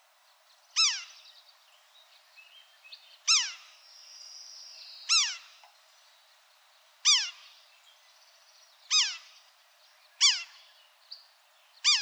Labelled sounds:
Red-naped Sapsucker (Sphyrapicus nuchalis)
- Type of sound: call